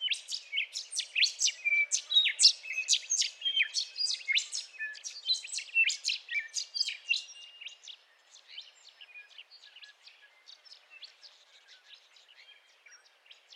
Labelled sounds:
Rufous Songlark (Cincloramphus mathewsi)
- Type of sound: song